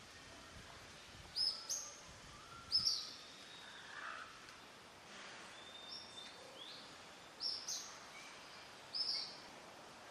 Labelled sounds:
Yellow-olive Flatbill (Tolmomyias sulphurescens)
- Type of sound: song
- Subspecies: mixtus
- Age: adult
- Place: Núcleo da VALE - Carajás, Parauapebas-PA, Pará, Brazil
- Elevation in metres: 650
- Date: 2023-09-06 11:02
- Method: in the hand